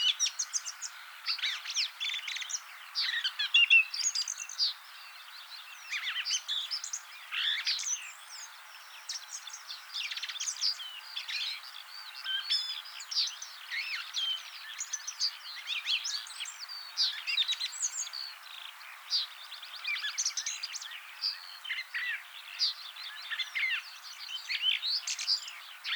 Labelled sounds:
Song Thrush (Turdus philomelos)